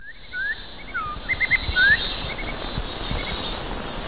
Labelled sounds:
Venezuelan Troupial (Icterus icterus)
- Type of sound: song
- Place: Serrania de San Luis, Falcon, Venezuela
- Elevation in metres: 1000
- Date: 1995-05-01 07:00
- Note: ID certainty 100%. (Archiv. tape 17 side A track 59 seq. A)